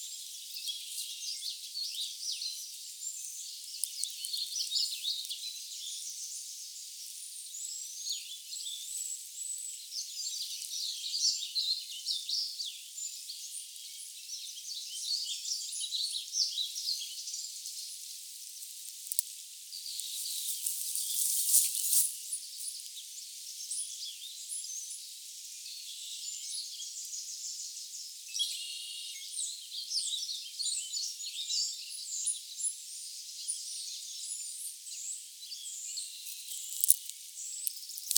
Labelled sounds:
Cassin's Vireo (Vireo cassinii)
- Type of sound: song